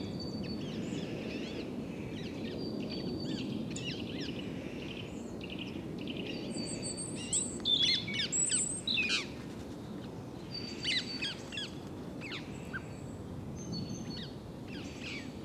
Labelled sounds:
Rose-ringed Parakeet (Psittacula krameri)
- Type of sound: flight call
- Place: Marly-le-Roi, Yvelines, Île-de-France, France
- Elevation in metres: 130
- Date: 2018-03-17 09:00